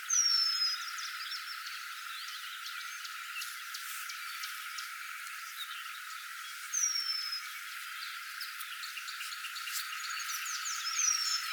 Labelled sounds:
Eurasian Penduline Tit (Remiz pendulinus)
- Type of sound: call